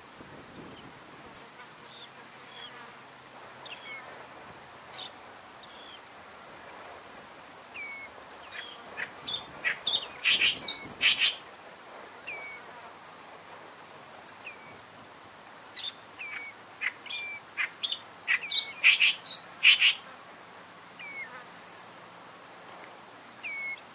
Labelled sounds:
Clamorous Reed Warbler (Acrocephalus stentoreus)
- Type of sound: song